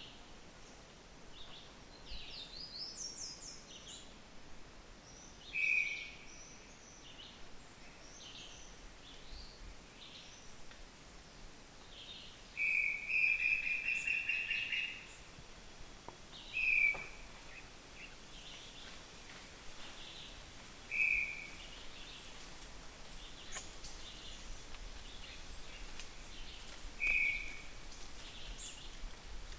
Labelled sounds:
Brown Tinamou (Crypturellus obsoletus)
- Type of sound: song